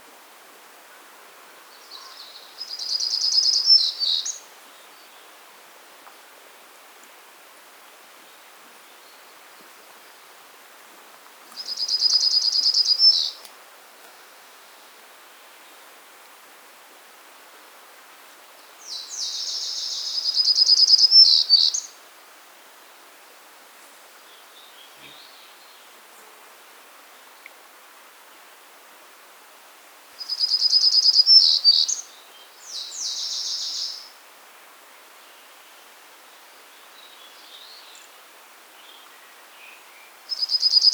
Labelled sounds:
Townsend's Warbler (Setophaga townsendi)
- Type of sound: song
- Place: Salt Creek Trail, Skamania County, Washington, United States
- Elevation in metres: 1000
- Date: 2018-06-02 05:30
- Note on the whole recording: Bird unseen in leafed out deciduous trees just off the trail. Similar song to bird recorded in XC418844 which was miles away, but still in the same habitat and general area